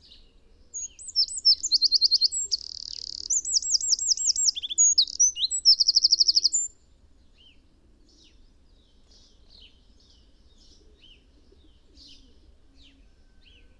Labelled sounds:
Eurasian Wren (Troglodytes troglodytes)
- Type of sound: song